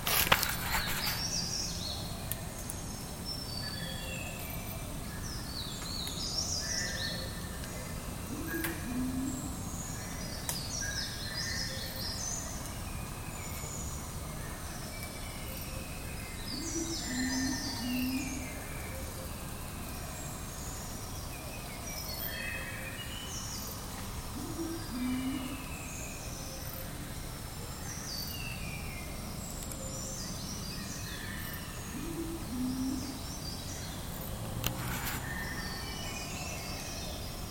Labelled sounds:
Dark-backed Imperial Pigeon (Ducula lacernulata)
- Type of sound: call
- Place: Bali Botannical Gardens, Indonesia
- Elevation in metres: 1300
- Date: 2016-09-10 07:30